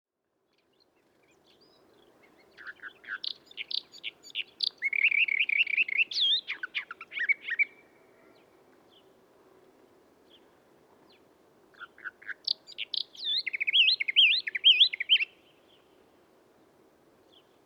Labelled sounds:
Eastern Orphean Warbler (Curruca crassirostris)
- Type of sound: song
- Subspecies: balchanica
- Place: Arzanjan, Tashk, Fars Province, Iran
- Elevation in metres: 1600
- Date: 2017-04-08 10:54